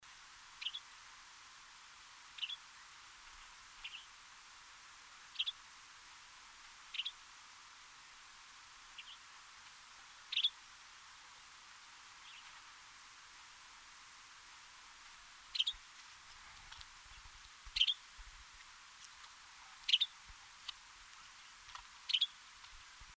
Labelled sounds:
Western Tanager (Piranga ludoviciana)
- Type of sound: call
- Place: Lake Patagonia, Santa Cruz County, Arizona, United States
- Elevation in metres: 1200
- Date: 2016-08-20 06:00